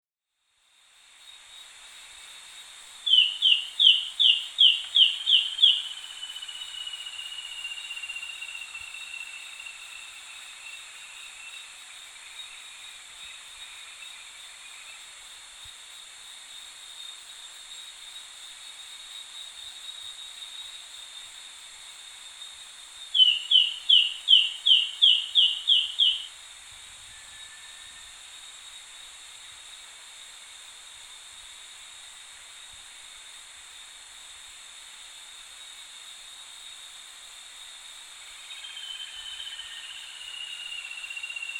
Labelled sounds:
Bare-crowned Antbird (Gymnocichla nudiceps)
- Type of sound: song
- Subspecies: sanctamartae
- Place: RNA El Paujil, Santander, Colombia
- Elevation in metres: 310
- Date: 2011-02-03 09:30